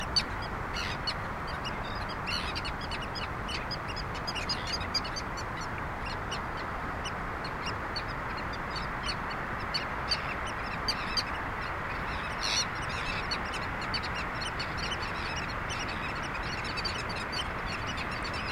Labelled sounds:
South American Tern (Sterna hirundinacea)
- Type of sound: alarm call, call
- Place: Praia da cigana, Laguna, Santa Catarina, Brazil
- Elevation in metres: 0
- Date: 2015-05-13 11:00